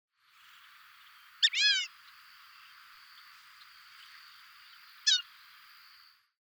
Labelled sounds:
Fulvous Whistling Duck (Dendrocygna bicolor)
- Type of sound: call
- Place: Santa Ana National Wildlife Refuge, Texas, United States
- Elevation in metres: 30
- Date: 2012-04-12 10:56